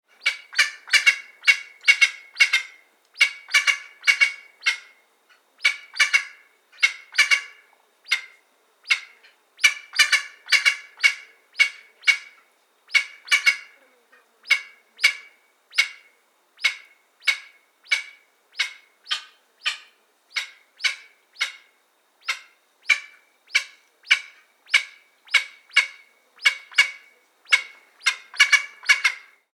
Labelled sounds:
Red-necked Spurfowl (Pternistis afer)
- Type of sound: call
- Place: Mutinondo Wilderness area, Northern Province, Zambia
- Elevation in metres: 1500
- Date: 2021-05-08